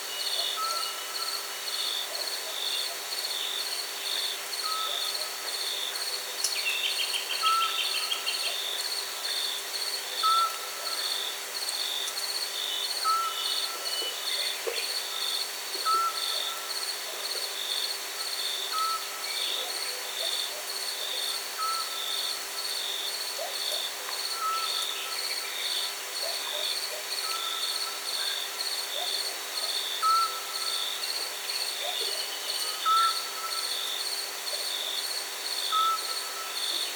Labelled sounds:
Eurasian Scops Owl (Otus scops)
- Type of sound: song